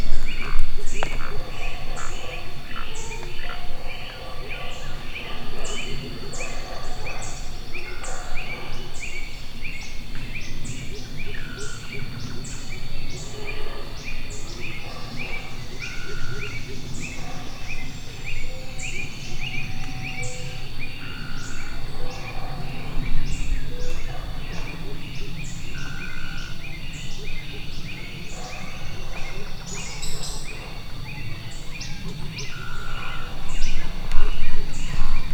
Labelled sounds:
Northern Bentbill (Oncostoma cinereigulare)
- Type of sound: song
- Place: Pooks Hill Lodge (near Springfield), Cayo District, Belize
- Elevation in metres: 90
- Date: 2023-04-20 05:41